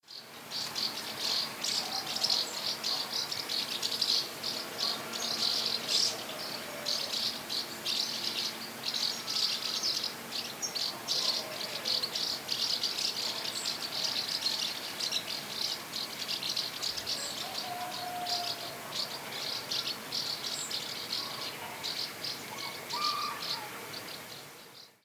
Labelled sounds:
Common House Martin (Delichon urbicum)
- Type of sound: flight call
- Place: Sant'Egidio alla Vibrata, TE, Italy
- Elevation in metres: 240
- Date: 2016-08-06 07:30
- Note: Some 50 birds flock flying few metres above my head